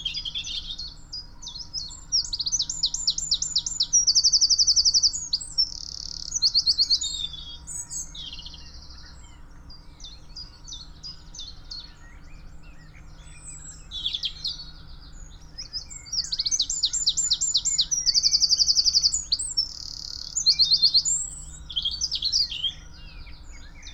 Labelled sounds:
Eurasian Wren (Troglodytes troglodytes)
- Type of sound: song